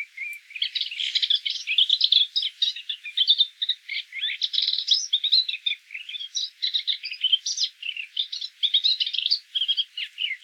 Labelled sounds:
Moustached Warbler (Acrocephalus melanopogon)
- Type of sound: song